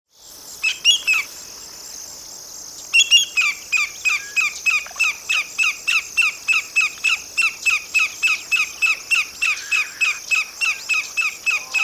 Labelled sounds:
Greater Yellowlegs (Tringa melanoleuca)
- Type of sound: call
- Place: River Lakes Conservation Area near Viera, Brevard Co, Florida, United States
- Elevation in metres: 0
- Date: 2016-11-29 07:39
- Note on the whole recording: along river